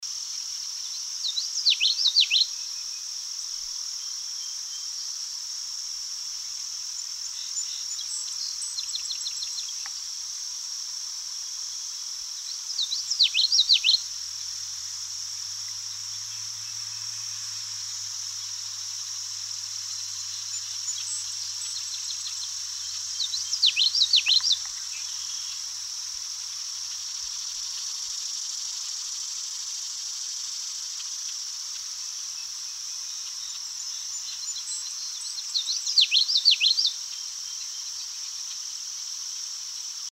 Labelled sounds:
Common Yellowthroat (Geothlypis trichas)
- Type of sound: song
- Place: Hisle Park, United States
- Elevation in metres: 300
- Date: 2015-05-24 08:00